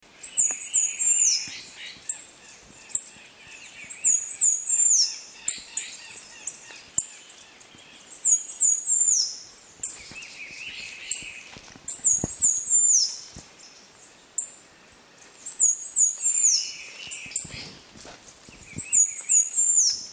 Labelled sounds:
Half-collared Sparrow (Arremon semitorquatus)
- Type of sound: song
- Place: Viçosa, Minas Gerais, Brazil
- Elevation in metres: 800
- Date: 2013-07-17 07:00